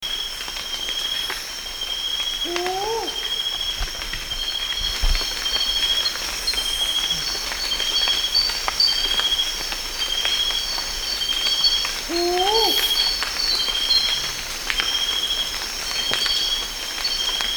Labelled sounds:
Mottled Owl (Strix virgata)
- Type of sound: call, song
- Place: Dekma, Santa Cruz, Bolivia
- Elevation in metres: 220
- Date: 2019-12-16 05:05
- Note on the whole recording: combination of all calls heard during 3 minutes